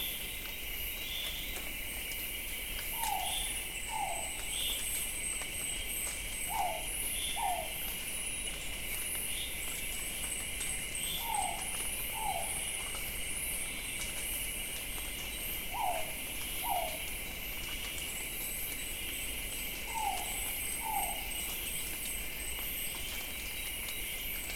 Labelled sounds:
Papuan Boobook (Ninox theomacha)
- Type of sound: song